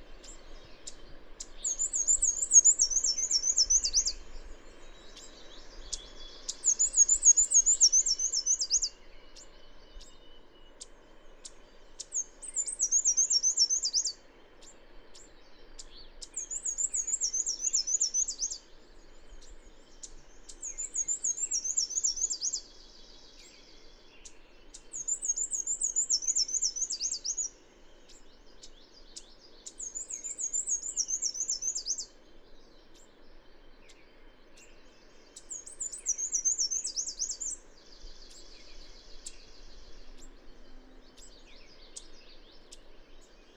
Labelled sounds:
Black-and-white Warbler (Mniotilta varia)
- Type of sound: song